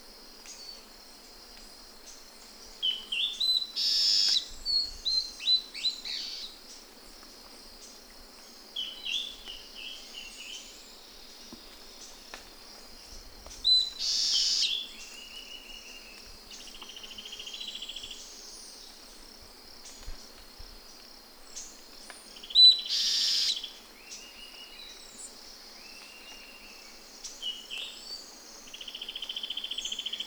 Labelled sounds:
Ochre-rumped Antbird (Drymophila ochropyga)